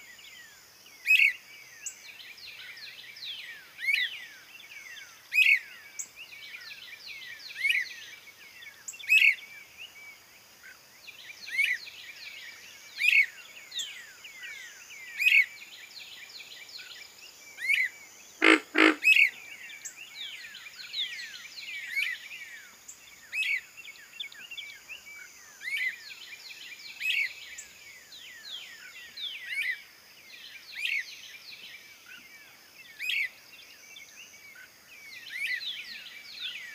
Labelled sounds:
Great Crested Flycatcher (Myiarchus crinitus)
- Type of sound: dawn song